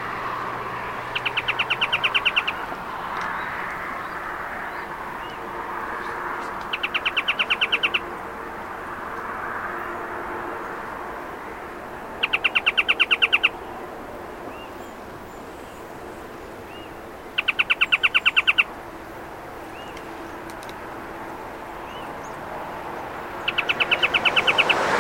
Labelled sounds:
Ochre-flanked Tapaculo (Eugralla paradoxa)
- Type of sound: song